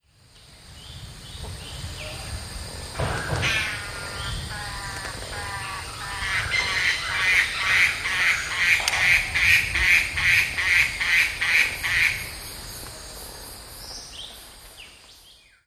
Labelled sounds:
Black-and-red Broadbill (Cymbirhynchus macrorhynchos)
- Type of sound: call
- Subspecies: malaccensis
- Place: Ulu Muda, Malaysia
- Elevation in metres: 120
- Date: 2017-08-27 16:00